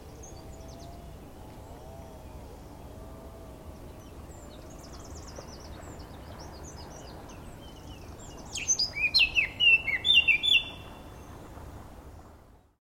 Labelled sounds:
Eurasian Blackcap (Sylvia atricapilla)
- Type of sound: song